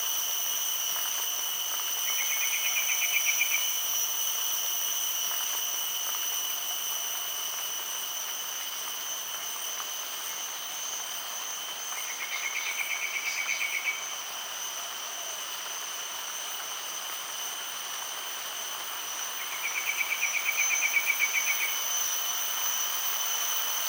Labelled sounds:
Greater Racket-tailed Drongo (Dicrurus paradiseus)
- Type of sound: call
- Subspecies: paradiseus
- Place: Tambon Ploi Waen, Amphoe Tha Mai, Chang Wat Chanthaburi, Thailand
- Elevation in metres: 70
- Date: 2019-08-20 10:00